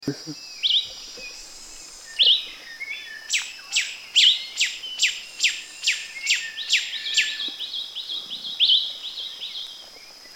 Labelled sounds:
Black-backed Puffback (Dryoscopus cubla)
- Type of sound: call
- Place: Marutswa Forest, Bulwer, KwaZulu-Natal, South Africa
- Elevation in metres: 1500
- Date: 2018-12-26 06:33